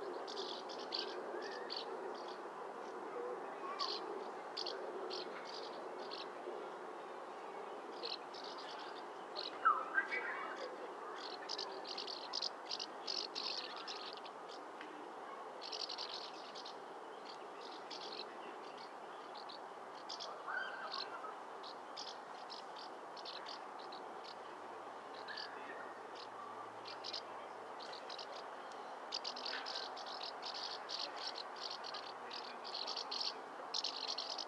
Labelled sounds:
Common House Martin (Delichon urbicum)
- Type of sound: flight call